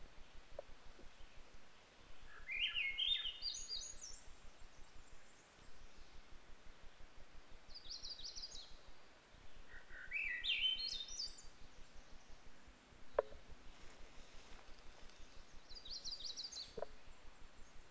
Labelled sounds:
Swainson's Thrush (Catharus ustulatus)
- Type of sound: song